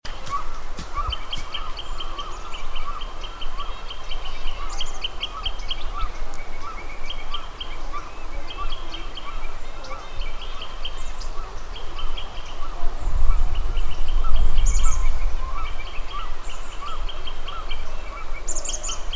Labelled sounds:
Red Crossbill (Loxia curvirostra)
- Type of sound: call, flight call
- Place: Rocky Point Bird Observatory, Metchosin, Vancouver Island, BC, Canada
- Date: 2012-09-03 09:03
- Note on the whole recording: SSHA and RTHA in vicinity agitating RECR. Deer hoof sounds, TUVU wingbeats near end Recorded on a Marantz PMD661 recorder using a Sennheiser ME66 microphone